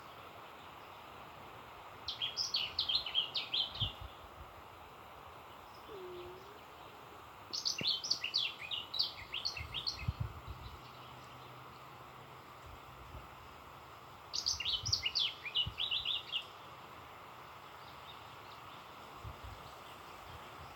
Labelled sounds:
Lemon-bellied Flyrobin (Microeca flavigaster)
- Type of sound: dawn song
- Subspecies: flavigaster
- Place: Nightcliff, Darwin Municipality, Northern Territory, Australia
- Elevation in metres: 10
- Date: 2022-03-08 06:10